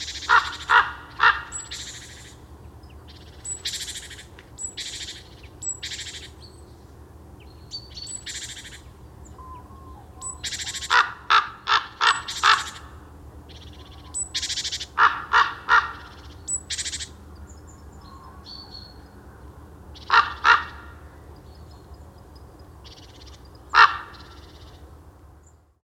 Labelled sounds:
Northern Raven (Corvus corax)
- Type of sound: call